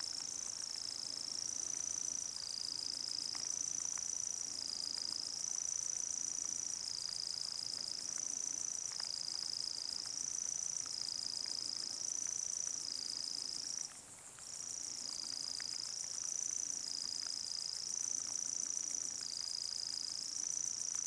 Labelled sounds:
Common Grasshopper Warbler (Locustella naevia)
- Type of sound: song